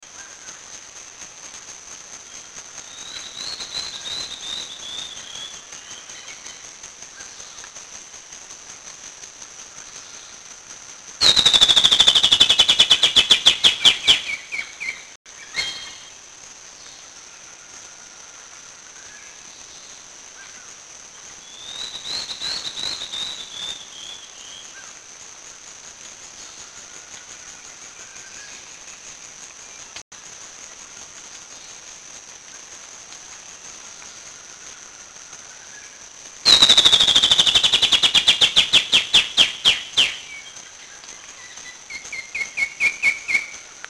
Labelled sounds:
White-bellied Antbird (Myrmeciza longipes)
- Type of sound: song
- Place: Pipeline Road, Colon, Panama
- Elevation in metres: 30
- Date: 2012-05-05
- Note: recording very close to bird (3 m)